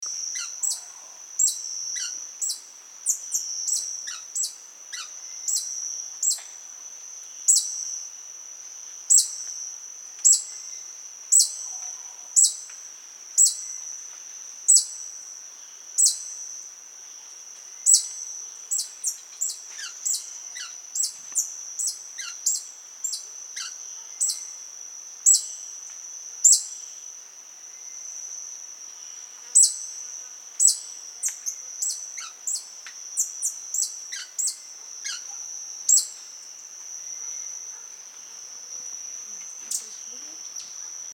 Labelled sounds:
Violet Sabrewing (Campylopterus hemileucurus)
- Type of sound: call
- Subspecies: mellitus
- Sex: male
- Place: Rancho Naturalista, Costa Rica
- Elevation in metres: 950
- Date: 2016-12-09 11:15